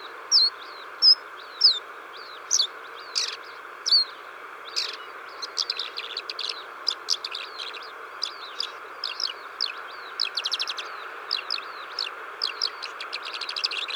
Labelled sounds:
Mediterranean Short-toed Lark (Alaudala rufescens)
- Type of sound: song